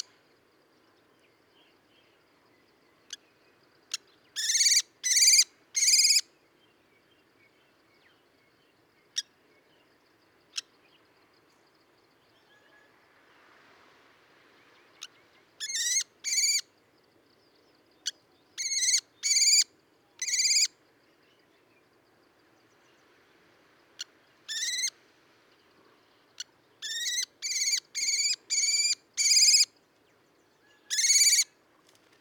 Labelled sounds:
Malagasy Kestrel (Falco newtoni)
- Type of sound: call